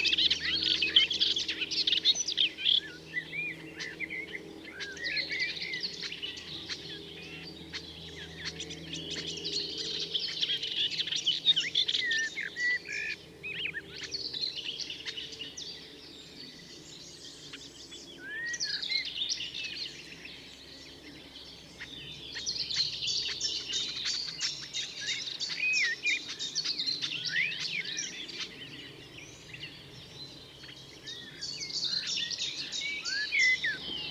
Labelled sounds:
Melodious Warbler (Hippolais polyglotta)